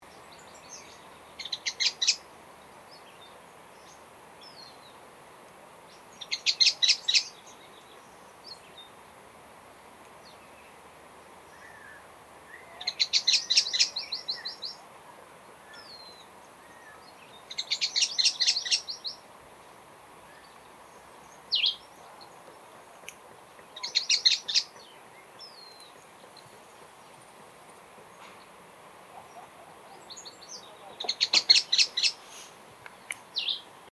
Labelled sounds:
Necklaced Spinetail (Synallaxis stictothorax)
- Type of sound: song
- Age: adult
- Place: Ayampe south end, Santa Elena Province, Ecuador
- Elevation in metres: 60
- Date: 2021-12-30 10:00
- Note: About 5m away in tropical dry forest